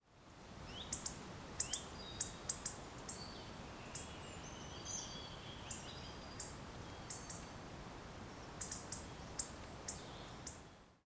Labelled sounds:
Hawfinch (Coccothraustes coccothraustes)
- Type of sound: call
- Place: ROD Browarnik (near Tychy), Tychy, śląskie, Poland
- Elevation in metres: 260
- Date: 2020-04-24 18:53